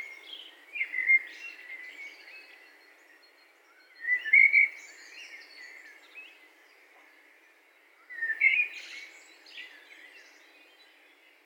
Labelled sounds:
Common Blackbird (Turdus merula)
- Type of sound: song